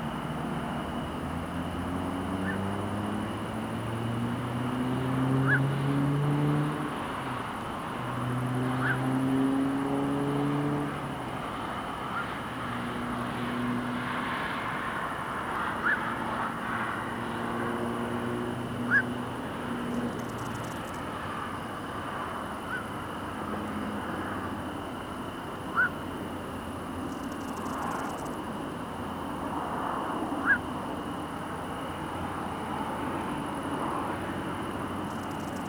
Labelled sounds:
Black-crowned Night Heron (Nycticorax nycticorax)
- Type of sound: nocturnal flight call